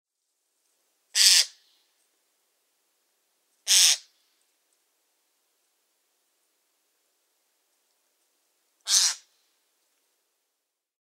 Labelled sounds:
Eurasian Jay (Garrulus glandarius)
- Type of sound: call
- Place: Lümanda vald, Saaremaa, Estonia
- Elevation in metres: 0
- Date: 2017-10-19 10:09
- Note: Same recording session as XC394424 but split because the sounds and volumes are different. Recorded from webcam Beaver, Lümanda vald, Saaremaa, Estonia